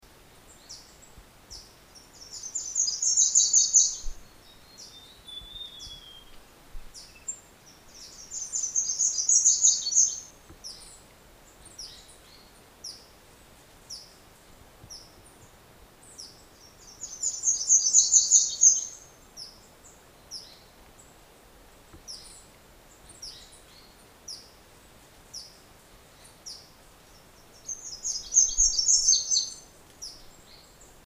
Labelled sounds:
Slate-throated Whitestart (Myioborus miniatus)
- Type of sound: song
- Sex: male
- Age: adult
- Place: Mindo, Pichincha, Ecuador
- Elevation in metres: 2050
- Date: 2020-03-27 07:00